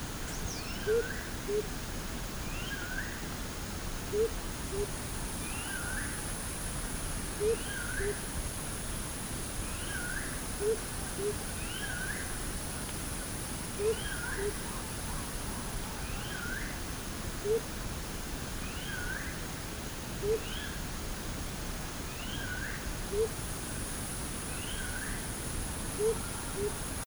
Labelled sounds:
Blue-capped Motmot (Momotus coeruliceps)
- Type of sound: song